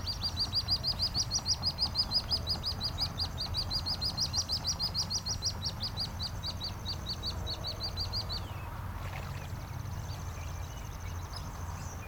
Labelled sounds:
Little Grebe (Tachybaptus ruficollis)